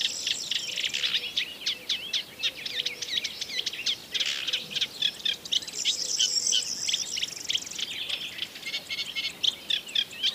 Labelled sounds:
Eurasian Reed Warbler (Acrocephalus scirpaceus)